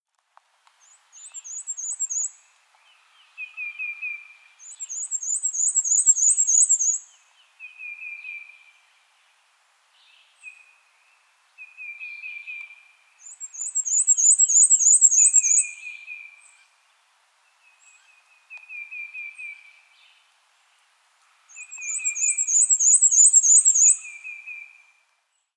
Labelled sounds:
Black-and-white Warbler (Mniotilta varia)
- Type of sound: song
- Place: Crow's Nest Natural Area Preserve, Stafford County, Virginia, United States
- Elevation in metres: 50
- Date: 2017-06-10 11:15
- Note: Field Number: VA2017 JRS 11